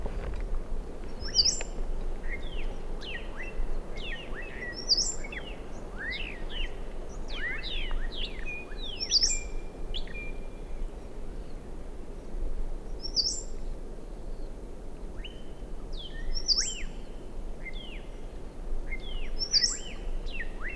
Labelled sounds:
Cabanis's Wren (Cantorchilus modestus)
- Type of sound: song
- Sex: male
- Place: Cayo, Mountain Pine Ridge Forest Reserve, Cooma Cairn Road, Belize
- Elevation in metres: 510
- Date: 2016-05-13 17:30
- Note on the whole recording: Sparse pine forest with dense understory. I phrase only. Same individual as XC319125, XC319126, XC319129. Field Number: BZ2016 JRS 101